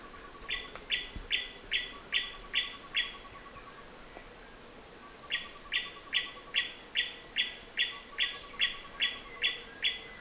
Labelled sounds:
Green-backed Camaroptera (Camaroptera brachyura)
- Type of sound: song
- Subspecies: pileata
- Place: Unguja Ukuu (western part of Jozani NP_rarely visited_includes birds from just outside the forest), Tanzania
- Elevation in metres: 35
- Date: 2021-01-24 07:34